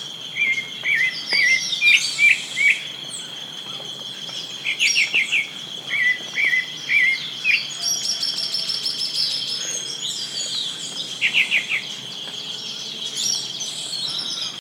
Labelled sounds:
Pale-breasted Thrush (Turdus leucomelas)
- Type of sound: song